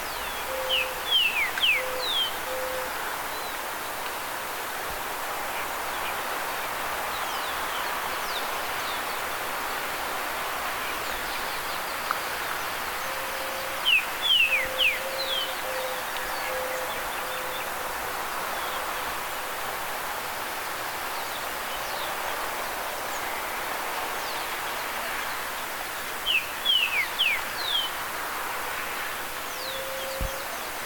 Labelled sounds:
Lesser Antillean Saltator (Saltator albicollis)
- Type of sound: song
- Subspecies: albicollis
- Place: Castries, St. Lucia, St Lucia
- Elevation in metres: 45
- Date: 1994-04-23